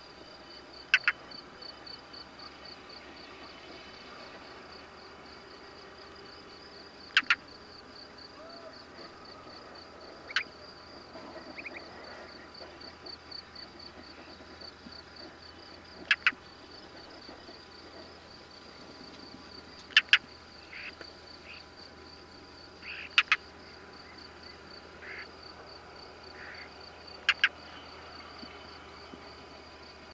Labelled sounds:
European Roller (Coracias garrulus)
- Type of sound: call